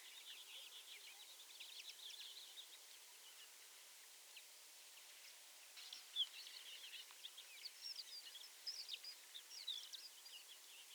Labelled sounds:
Horned Lark (Eremophila alpestris)